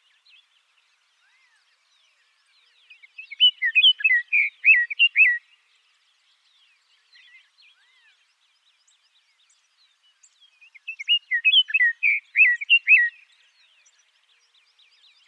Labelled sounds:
Scott's Oriole (Icterus parisorum)
- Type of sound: dawn song